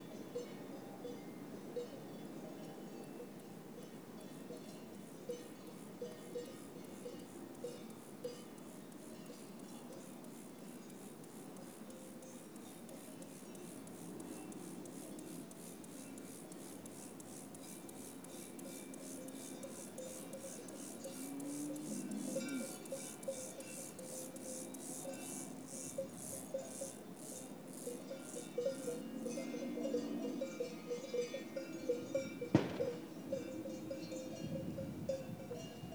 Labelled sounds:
Chorthippus mollis
- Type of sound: calling song
- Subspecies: mollis
- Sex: male
- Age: adult
- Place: Graubünden, Calanda oberhalb Felsberg, Switzerland
- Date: 1992-10-08
- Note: Filename: 0584.wav; light: sunshine; tape: Sony UX-Pro90; tape no.: SO4/92:197-220; filter: microphone filter below 100 Hz